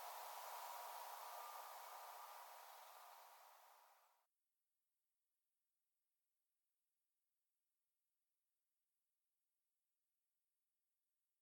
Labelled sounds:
Eurasian Jay (Garrulus glandarius)